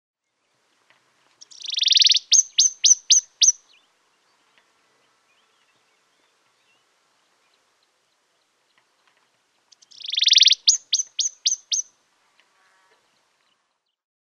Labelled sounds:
Grey-backed Cisticola (Cisticola subruficapilla)
- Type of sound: song
- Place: Visrivier Oumuur, Northern Cape, South Africa
- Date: 2017-09-21 13:00